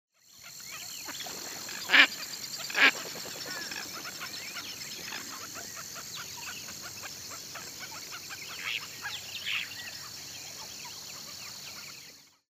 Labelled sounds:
Mottled Duck (Anas fulvigula)
- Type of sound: flight call
- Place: River Lakes Conservation Area near Viera, Brevard Co, Florida, United States
- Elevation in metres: 0
- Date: 2018-05-03 06:59
- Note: pair in flight, they appear pure out here